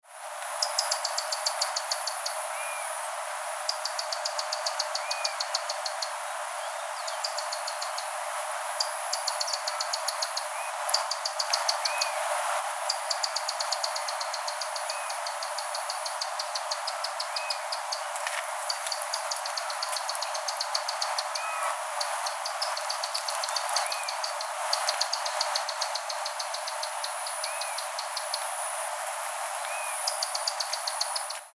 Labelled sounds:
Dusky-tailed Canastero (Pseudasthenes humicola)
- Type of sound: call
- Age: adult
- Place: Curacaví, Melipilla, Región Metropolitana, Chile
- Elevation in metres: 400
- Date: 2020-12-14 19:00